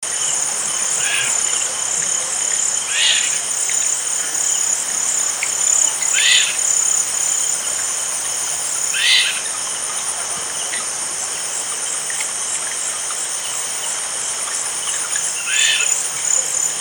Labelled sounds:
Spotted Owlet (Athene brama)
- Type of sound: call
- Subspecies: brama
- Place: Odayam, Varkala, Kerala, India
- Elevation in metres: 1
- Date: 2006-02-08 22:00